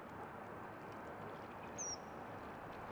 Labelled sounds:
Common Kingfisher (Alcedo atthis)
- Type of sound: flight call
- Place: Vigo (near Baiona), Pontevedra, Galicia, Spain
- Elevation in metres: 0
- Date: 2022-11-01 11:00